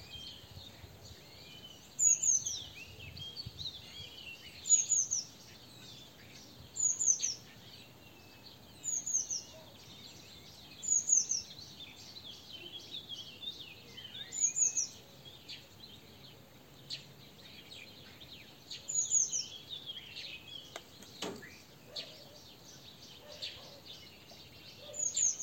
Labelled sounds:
Eurasian Blue Tit (Cyanistes caeruleus)
- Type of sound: call